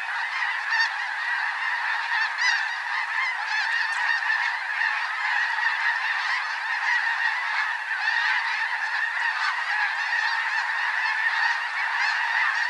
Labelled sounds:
Snow Goose (Anser caerulescens)
- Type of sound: call